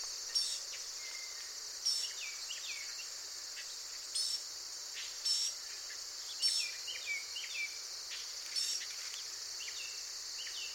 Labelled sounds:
Northern Mockingbird (Mimus polyglottos)
- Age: juvenile
- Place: Elkins Park, PA, United States
- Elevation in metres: 60
- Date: 2014-08-16 08:30